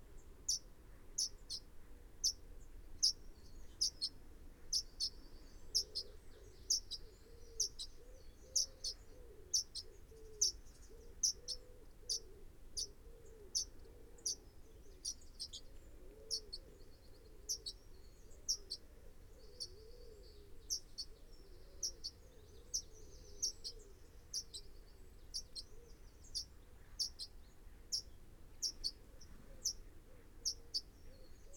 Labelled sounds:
Yellowhammer (Emberiza citrinella)
- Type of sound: call